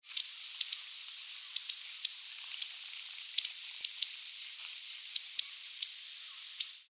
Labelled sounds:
Cinereous Warbling Finch (Microspingus cinereus)
- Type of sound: song
- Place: Acambuco, Tartagal, Salta, Argentina
- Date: 2005-09-10